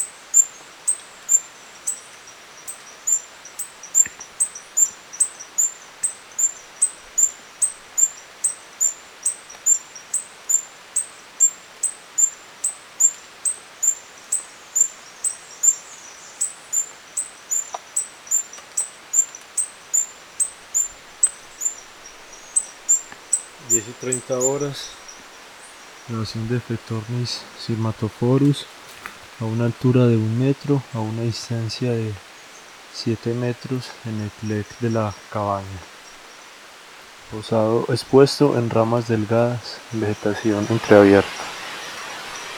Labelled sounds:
Tawny-bellied Hermit (Phaethornis syrmatophorus)
- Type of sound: call